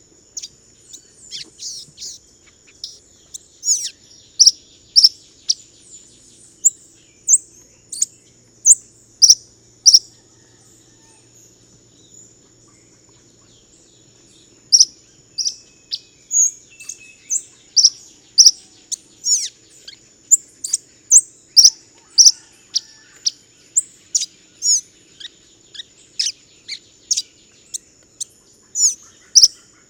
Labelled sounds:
Scaly-breasted Hummingbird (Phaeochroa cuvierii)
- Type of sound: song